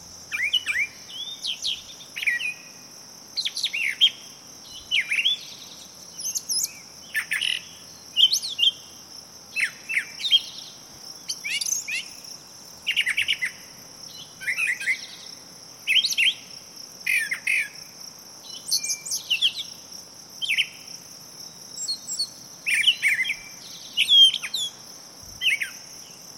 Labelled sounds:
Brown Thrasher (Toxostoma rufum)
- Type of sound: song
- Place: Cambridge, Hamilton Division, Ontario, Canada
- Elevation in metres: 280
- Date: 2018-06-15 10:00